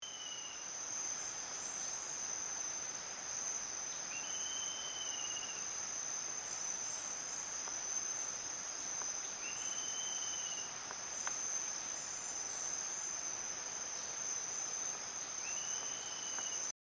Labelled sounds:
Trilling Gnatwren (Ramphocaenus melanurus)
- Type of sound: song
- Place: Río Santiago Nature Resort, Masica, Atlántida, Honduras
- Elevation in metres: 160
- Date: 2013-12-31 08:30